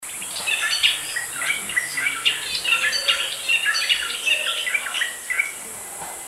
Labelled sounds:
Crested Drongo (Dicrurus forficatus)
- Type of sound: song
- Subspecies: forficatus
- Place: Ankarafantsika National Park, Mahajanga Province, Madagascar
- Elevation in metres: 180
- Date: 2013-12-04 09:30